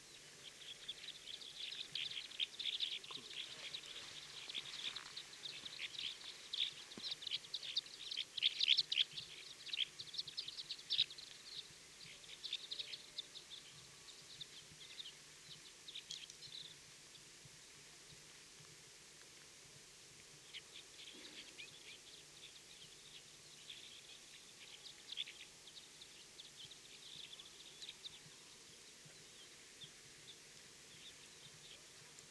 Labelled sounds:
Alpine Accentor (Prunella collaris)
- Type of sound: call, flight call
- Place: Arrondissement de Carpentras (near Bédoin), Vaucluse, Provence-Alpes-Côte d'Azur, France
- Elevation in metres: 1800
- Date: 2021-11-20 09:00